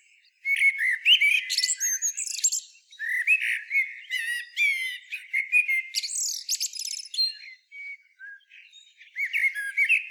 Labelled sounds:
Common Blackbird (Turdus merula)
- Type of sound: song